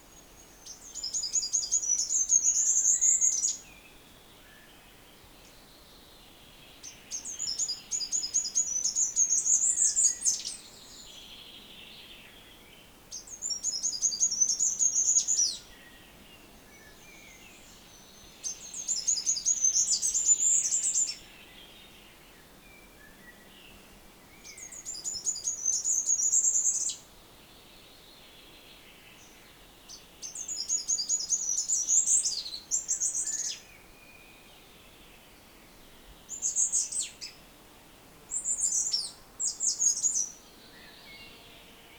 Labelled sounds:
Goldcrest (Regulus regulus)
- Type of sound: song